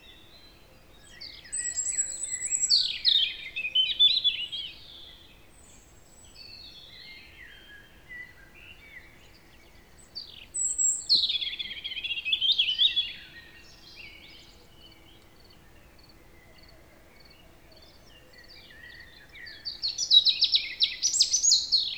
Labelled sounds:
European Robin (Erithacus rubecula)
- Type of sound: song